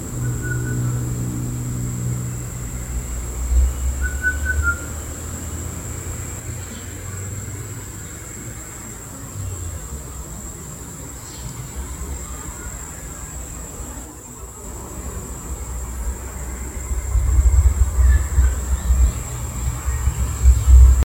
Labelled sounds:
Indian Cuckoo (Cuculus micropterus)
- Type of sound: song
- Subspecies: concretus
- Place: Stapok area of Batu Kawa, Bahagian Kuching, Sarawak, Malaysia
- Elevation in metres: 20
- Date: 2018-09-16 18:37
- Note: The sound was coming from a dense undergrowth region by the road. The bird calls are most clear at the first 5 seconds. I thought the calls sound a bit like bold-striped tit-babbler, but I'm not completely sure whether indeed its that species. Please help me with ID. Thanks for any help with identification. With sincere regards from Hobart WQH